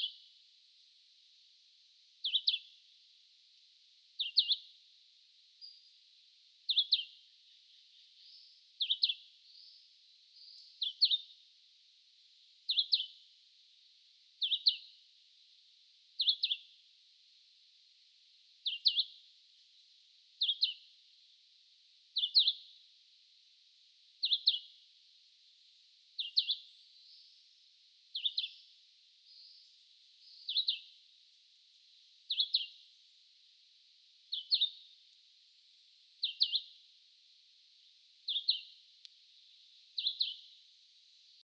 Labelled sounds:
Chivi Vireo (Vireo chivi)
- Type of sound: song